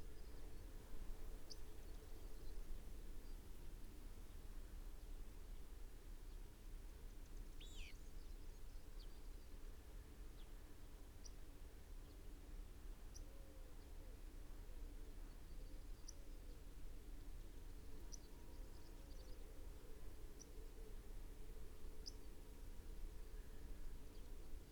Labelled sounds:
Corn Bunting (Emberiza calandra)
- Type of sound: call